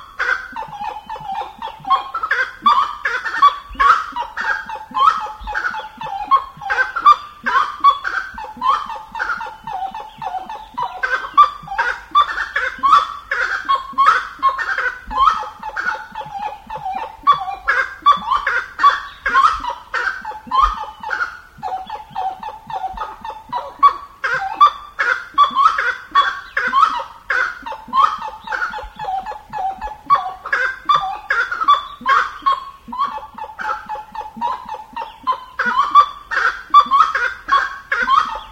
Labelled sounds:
Grey-cowled Wood Rail (Aramides cajaneus)